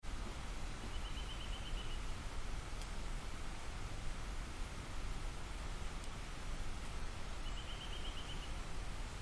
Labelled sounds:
Eurasian Nuthatch (Sitta europaea)
- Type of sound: song
- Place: PR Sidonie; Brumov-Bylnice, Zlín, Zlínský kraj, Czech Republic
- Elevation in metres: 500
- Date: 2019-02-06 07:00